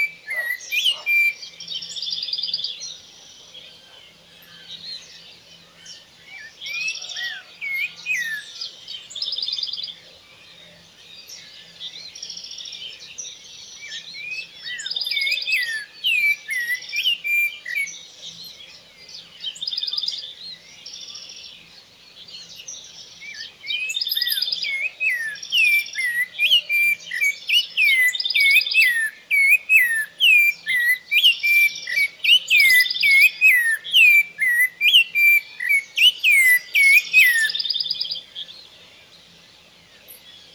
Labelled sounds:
Rufous-bellied Thrush (Turdus rufiventris)
- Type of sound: song